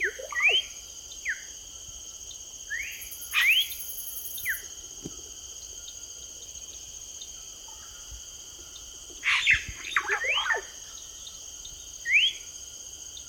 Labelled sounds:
Orange-backed Troupial (Icterus croconotus)
- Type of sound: song